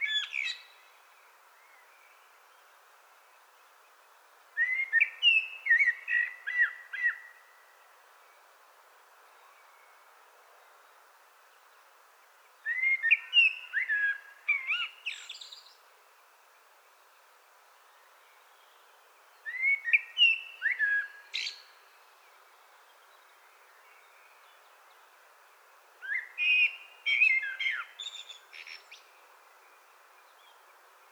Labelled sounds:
Common Blackbird (Turdus merula)
- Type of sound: song